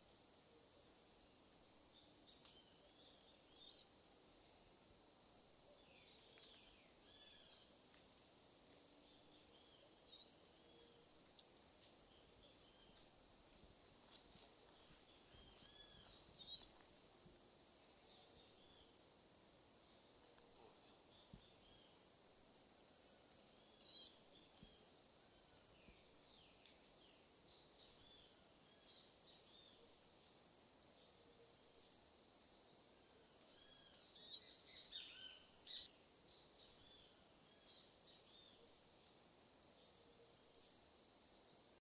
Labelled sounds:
Black-backed Tanager (Stilpnia peruviana)
- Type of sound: call